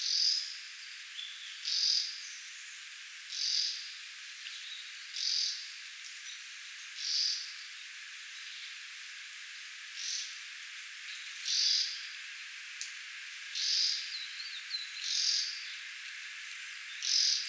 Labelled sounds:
Taiga Flycatcher (Ficedula albicilla)
- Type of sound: call